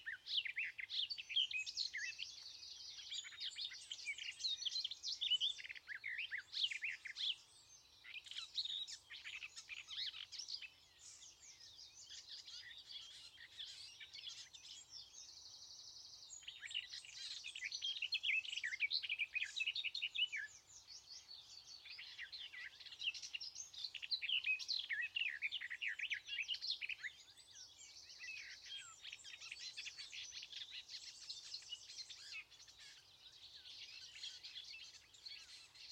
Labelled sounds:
Garden Warbler (Sylvia borin)
- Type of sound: song